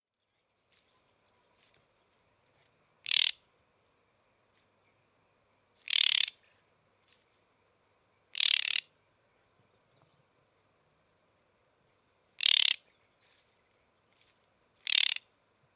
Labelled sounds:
Oriental Reed Warbler (Acrocephalus orientalis)
- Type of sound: call
- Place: Muraviovka Park, Russian Federation
- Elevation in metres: 120
- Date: 2016-05-20 20:47
- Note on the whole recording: same as XC340037